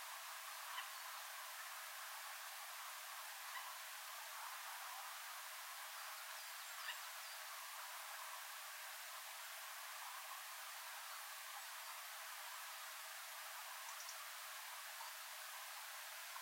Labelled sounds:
Eurasian Jay (Garrulus glandarius)
- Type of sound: call